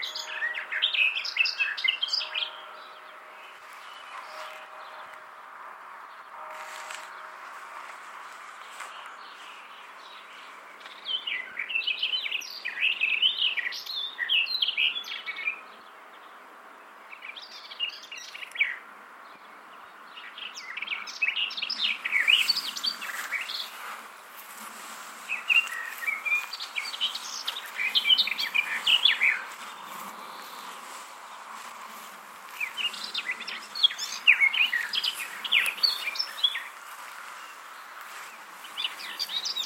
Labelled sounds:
Garden Warbler (Sylvia borin)
- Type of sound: song